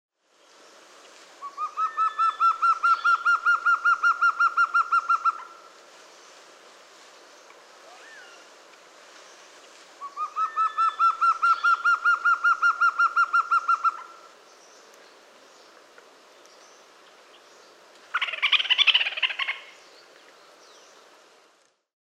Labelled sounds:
Ward's Trogon (Harpactes wardi)
- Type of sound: call, song
- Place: Eagle Nest, Lama camp area, Arrunachal Pradesh, India
- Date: 2018-03-30 16:00